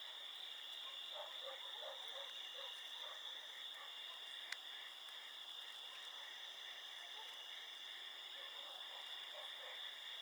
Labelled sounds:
European Bee-eater (Merops apiaster)
- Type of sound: nocturnal flight call